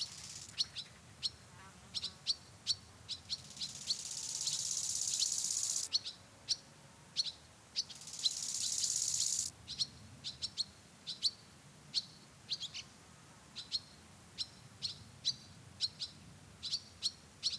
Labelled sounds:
Barn Swallow (Hirundo rustica)